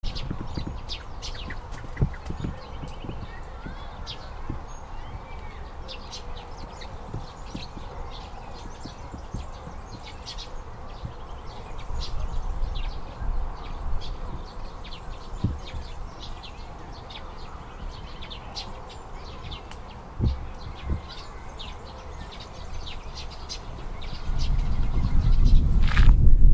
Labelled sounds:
Eurasian Tree Sparrow (Passer montanus)
- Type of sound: call
- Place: parque del alamillo, sevilla, andalucía, Spain
- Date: 2014-04-18